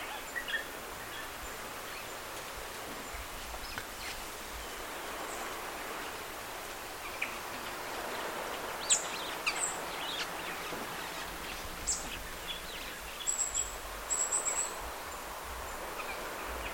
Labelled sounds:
Moluccan Cuckooshrike (Coracina atriceps)
- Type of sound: call